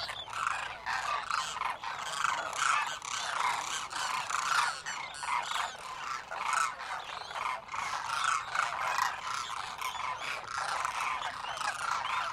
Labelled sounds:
Demoiselle Crane (Grus virgo)
- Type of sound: call